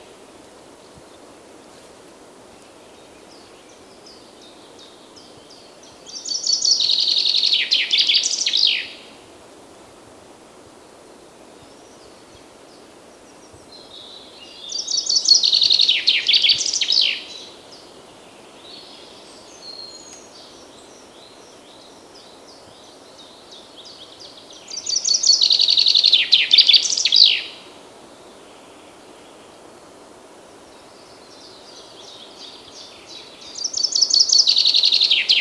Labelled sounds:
Common Chaffinch (Fringilla coelebs)
- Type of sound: song